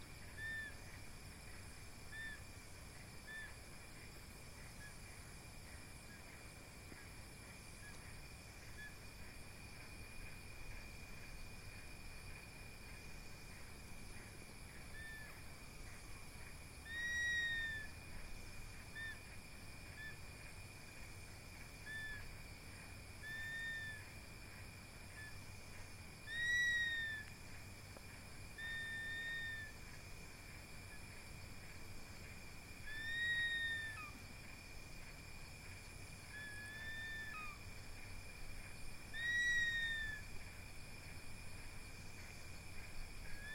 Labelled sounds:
Bush Stone-curlew (Burhinus grallarius)
- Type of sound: call
- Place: Daintree, Douglas Shire, Queensland, Australia
- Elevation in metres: 20
- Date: 2020-03-04 21:00
- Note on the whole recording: Amplification applied. The birds were calling in the village street